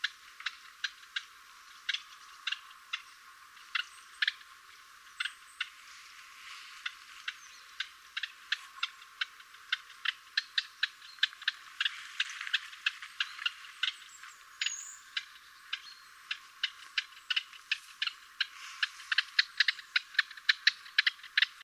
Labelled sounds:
Radde's Warbler (Phylloscopus schwarzi)